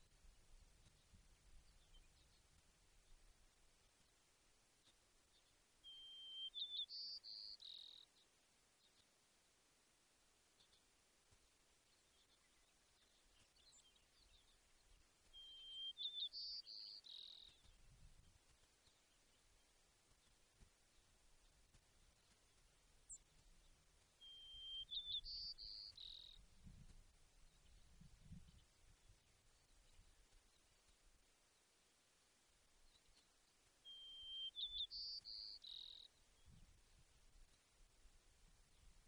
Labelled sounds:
White-crowned Sparrow (Zonotrichia leucophrys)
- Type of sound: song